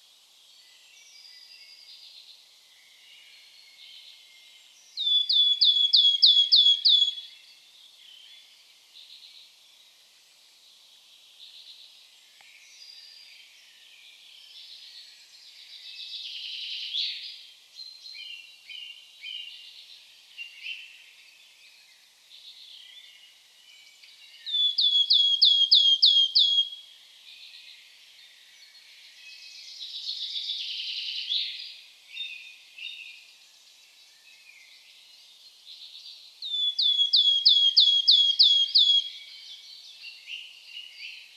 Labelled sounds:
Wood Warbler (Phylloscopus sibilatrix)
- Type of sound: song